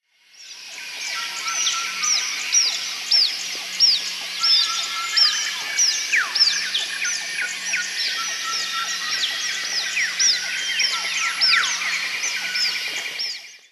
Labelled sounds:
Silver-rumped Spinetail (Rhaphidura leucopygialis)
- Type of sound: call
- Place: Jerantut, Pahang, Malaysia
- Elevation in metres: 150
- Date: 2014-02-28 06:00